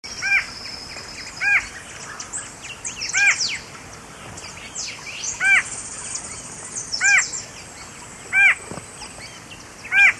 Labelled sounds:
Variable Antshrike (Thamnophilus caerulescens)
- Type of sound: call
- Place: Chuquisaca: 7 km N Sopachuy, Bolivia
- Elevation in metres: 2300
- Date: 1997-10-26 6:20
- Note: After playback. Ref: NK CLXVIIIA 182-207